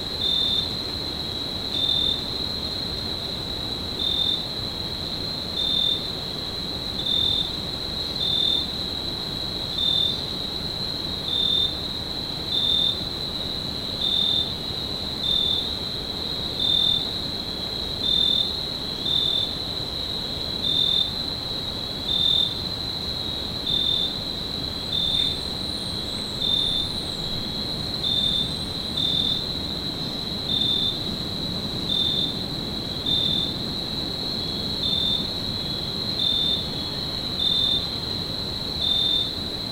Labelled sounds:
Wattled Guan (Aburria aburri)
- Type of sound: song